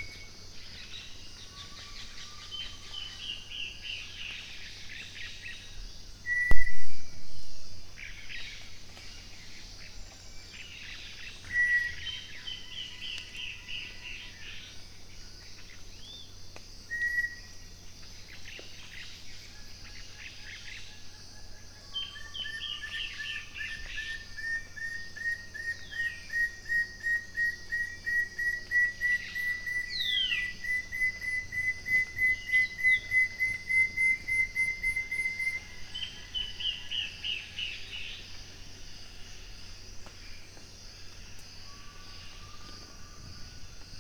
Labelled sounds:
Southern Nightingale-Wren (Microcerculus marginatus)
- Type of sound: song